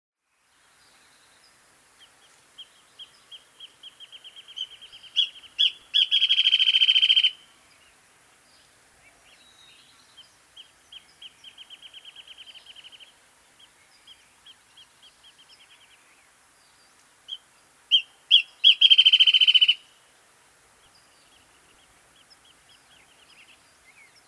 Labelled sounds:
Wrentit (Chamaea fasciata)
- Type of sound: song
- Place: Beaver Hollow Rd, Jamul, San Diego County, California, United States
- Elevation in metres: 480
- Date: 2020-05-14 09:21